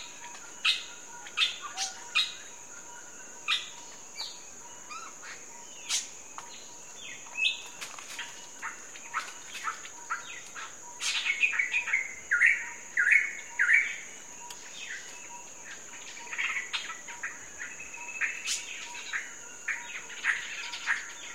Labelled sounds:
Shining Drongo (Dicrurus atripennis)
- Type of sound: song